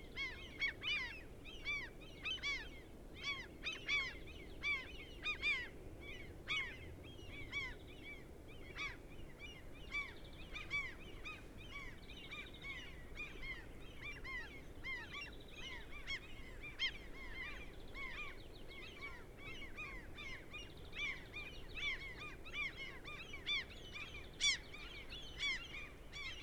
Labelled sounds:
Common Gull (Larus canus)